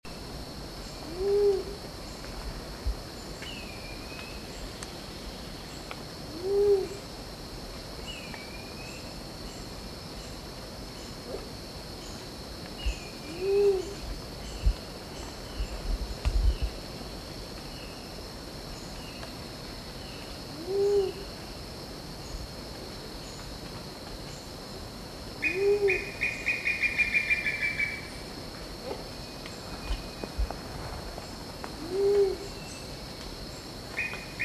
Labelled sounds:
Rufescent Imperial Pigeon (Ducula chalconota)
- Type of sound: song
- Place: Arfak Mountains, Vogelkop, Papua, Indonesia